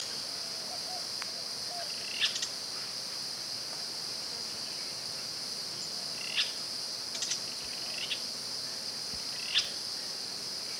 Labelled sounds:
White-throated Flycatcher (Empidonax albigularis)
- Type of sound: song
- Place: Singayta, San Blas, Nayarit 50 -, Mexico
- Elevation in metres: 100
- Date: 2002-03-31 10:30